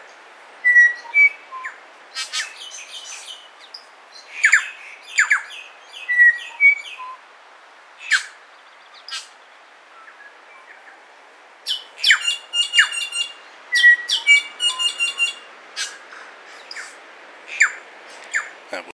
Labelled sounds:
New Zealand Bellbird (Anthornis melanura)